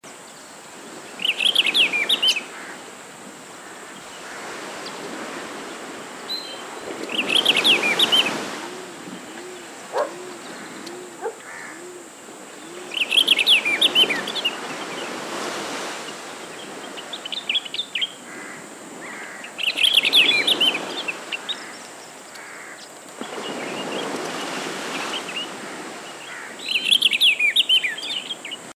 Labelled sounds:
Sombre Greenbul (Andropadus importunus)
- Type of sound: song
- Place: Watamu, Turtle Bay, Coastal Bush and gardens, Kenya
- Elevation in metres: 10
- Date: 2020-03-02 07:35